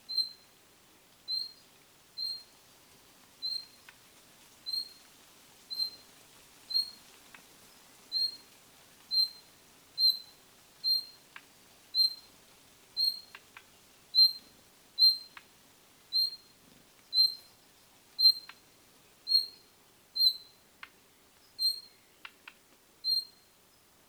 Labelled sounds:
Thrush Nightingale (Luscinia luscinia)
- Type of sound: alarm call